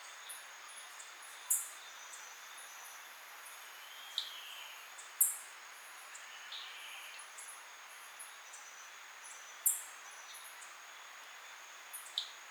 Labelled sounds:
Orange-billed Sparrow (Arremon aurantiirostris)